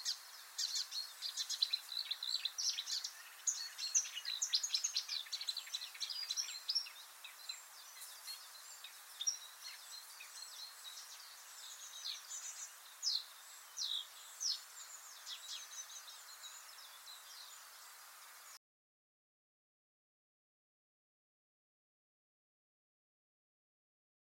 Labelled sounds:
Marsh Warbler (Acrocephalus palustris)